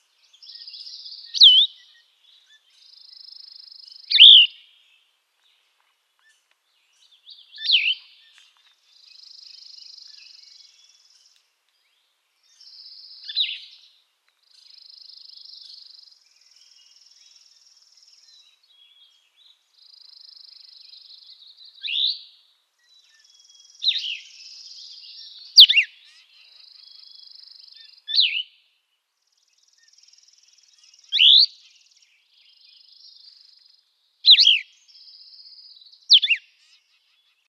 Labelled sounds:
Cassin's Vireo (Vireo cassinii)